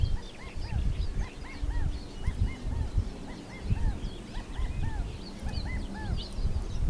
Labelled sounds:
California Quail (Callipepla californica)
- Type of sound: call
- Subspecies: californica
- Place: Palila mangagement area, W slope Mauna Kea, Hawai'i (Big Island), Hawaii, United States
- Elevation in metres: 2000
- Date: 2015-06-10 07:00
- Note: Large coveys(40+) encountered frequently